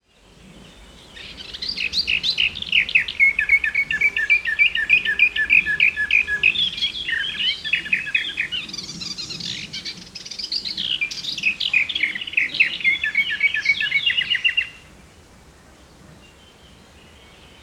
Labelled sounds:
Garden Warbler (Sylvia borin)
- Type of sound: aberrant, song
- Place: Arrondissement de Dinant (near Beauraing), Province of Namur, Wallonia, Belgium
- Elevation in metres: 160
- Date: 2022-06-23 18:30